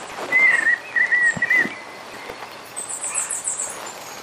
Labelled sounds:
Caatinga Puffbird (Nystalus maculatus)
- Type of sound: song
- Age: adult
- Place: Centro de lazer, Monte Santo, Bahia, Brazil
- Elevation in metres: 500
- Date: 2022-01-09 6:18